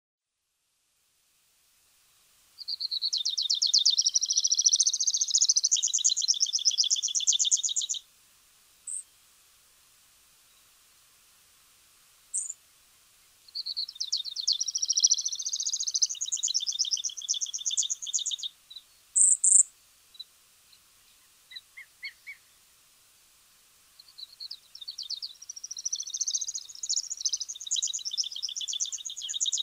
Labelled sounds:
Pampas Pipit (Anthus chacoensis)
- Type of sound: call, song
- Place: Estancia La Matilde_Carlos Casares_Provincia de Buenos Aires, Argentina
- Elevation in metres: 60
- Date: 2009-01-19